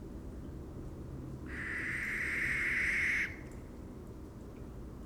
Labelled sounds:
Western Barn Owl (Tyto alba)
- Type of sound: nocturnal flight call
- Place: Tarnos, Landes, Nouvelle-Aquitaine, France
- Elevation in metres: 40
- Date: 2019-12-01 01:00